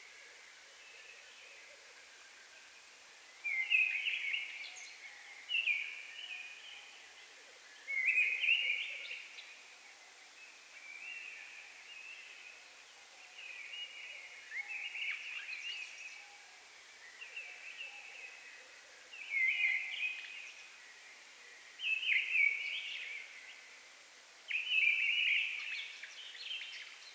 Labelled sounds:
Mistle Thrush (Turdus viscivorus)
- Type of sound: song